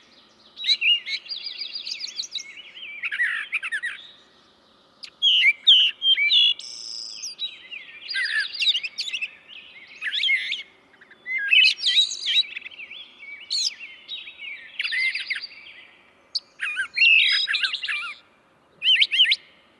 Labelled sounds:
Brown Thrasher (Toxostoma rufum)